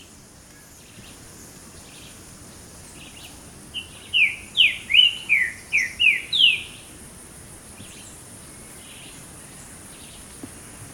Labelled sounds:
Green-winged Saltator (Saltator similis)
- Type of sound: song
- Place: PP Urugua-i, Misiones, Argentina
- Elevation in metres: 320
- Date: 2018-12-02 11:00
- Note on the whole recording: Canto perfecto Perfect song